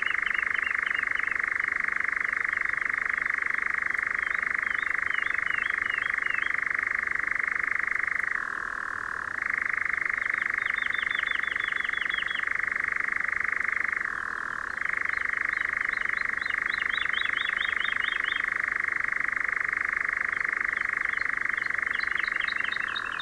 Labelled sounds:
European Nightjar (Caprimulgus europaeus)
- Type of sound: song